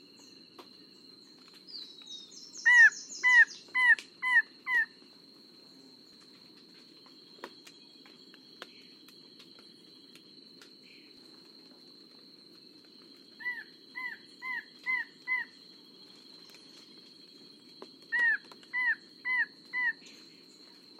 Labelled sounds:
Uniform Antshrike (Thamnophilus unicolor)
- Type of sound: song
- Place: RNA Arrierito Antioqueño, Anorí, Antioquia, Colombia
- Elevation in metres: 1800
- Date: 2017-01-05 08:00